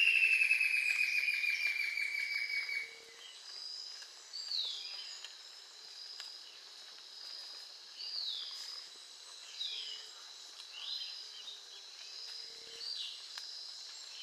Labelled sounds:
Straight-billed Woodcreeper (Dendroplex picus)